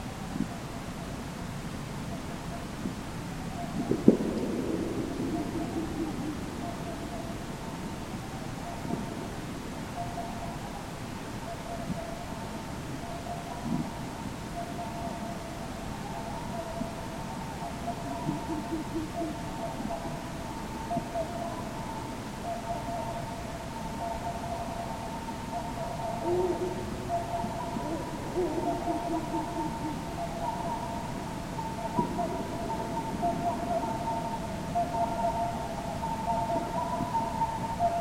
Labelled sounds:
Ural Owl (Strix uralensis)
- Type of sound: song